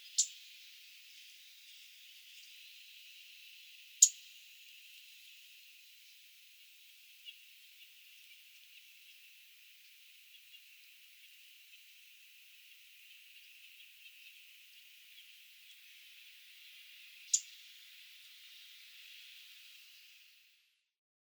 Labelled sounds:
Townsend's Warbler (Setophaga townsendi)
- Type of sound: call